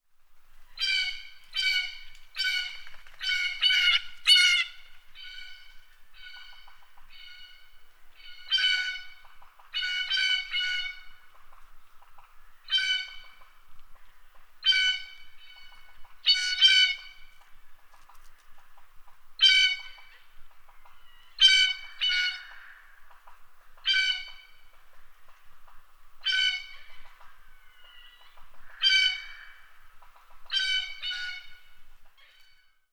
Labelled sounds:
Blue Jay (Cyanocitta cristata)
- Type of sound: call
- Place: Schoolhouse Gap Trail, Great Smoky Mountains NP, Tennessee, United States
- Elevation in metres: 490
- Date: 2008-05-21 18:16